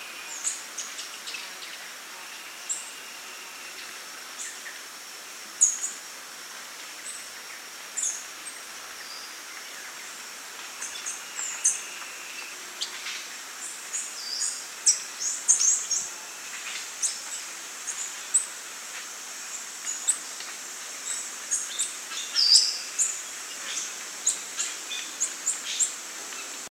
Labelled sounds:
Red-necked Tanager (Tangara cyanocephala)
- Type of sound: call